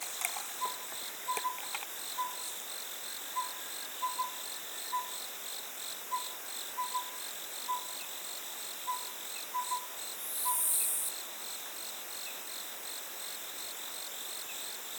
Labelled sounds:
Collared Owlet (Taenioptynx brodiei)
- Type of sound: song
- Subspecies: brodiei
- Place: 圣堂山风景区(SenTongSan Senic Area), Laibin, Guangxi, China
- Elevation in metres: 1700
- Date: 2022-07-28 05:37